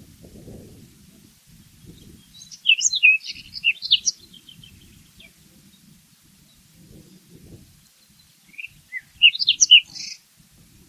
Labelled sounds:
Whinchat (Saxicola rubetra)
- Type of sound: song